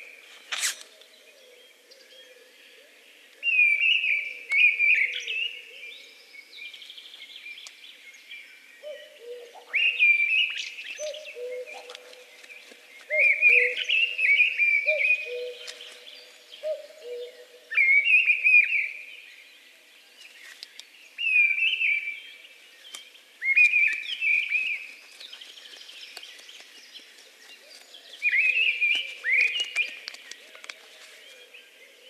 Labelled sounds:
Mistle Thrush (Turdus viscivorus)
- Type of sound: song